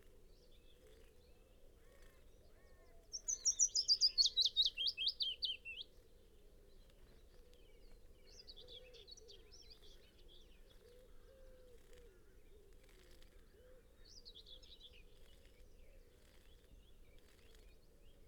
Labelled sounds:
Willow Warbler (Phylloscopus trochilus)
- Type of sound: song